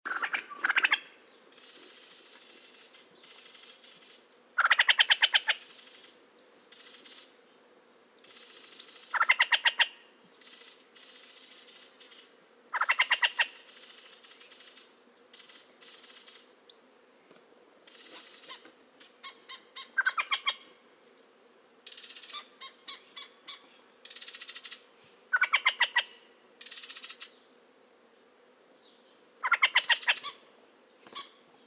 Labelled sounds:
Elegant Trogon (Trogon elegans)
- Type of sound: call
- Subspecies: canescens
- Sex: female
- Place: Minas Nuevas, Álamos, Sonora, Mexico
- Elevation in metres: 500
- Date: 2014-12-22 09:24
- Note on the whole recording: Arroyo Aquamarina; same female as earlier recording ( XC401092)